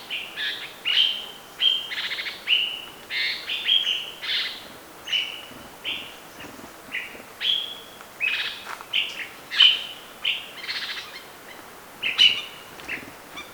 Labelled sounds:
Ashy Bulbul (Hemixos flavala)
- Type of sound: song